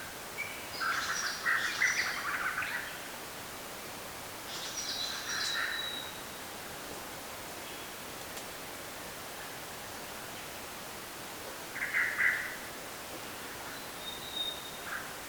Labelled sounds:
Little Greenbul (Eurillas virens)
- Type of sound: song